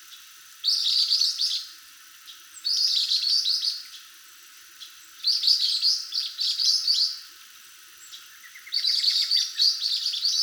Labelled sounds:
Cobalt-rumped Parrotlet (Forpus xanthopterygius)
- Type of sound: call